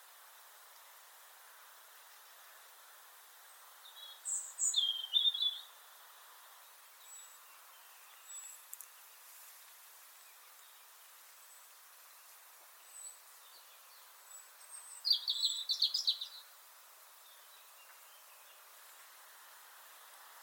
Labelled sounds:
European Robin (Erithacus rubecula)
- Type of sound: song